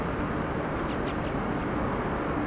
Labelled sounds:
Ring Ouzel (Turdus torquatus)
- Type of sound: nocturnal flight call
- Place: Plaça Vila VNG - Catalunya, Spain
- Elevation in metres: 20
- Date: 2021-09-28 03:44